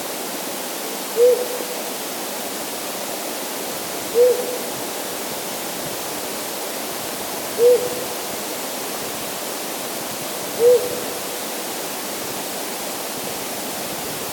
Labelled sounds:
Flammulated Owl (Psiloscops flammeolus)
- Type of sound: call